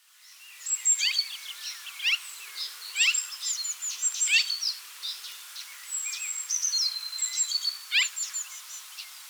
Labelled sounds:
Spotted Crake (Porzana porzana)
- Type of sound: call
- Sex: female
- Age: adult
- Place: Zellsee Südteich, near Paterzell, Weilheim-Schongau, Oberbayern, Bayern, Germany
- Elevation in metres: 600
- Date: 2021-04-25 06:52
- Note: female call, presumably in nesting area, much softer and less far carrying than male song. Recorded from a small dam, cut from long time recording